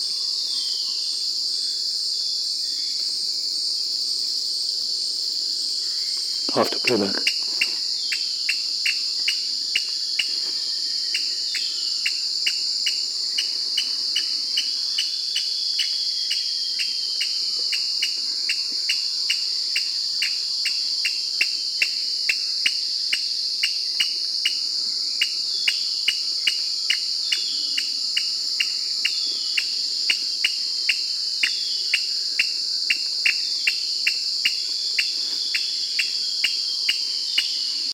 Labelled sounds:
Snethlage's Tody-Tyrant (Hemitriccus minor)
- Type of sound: call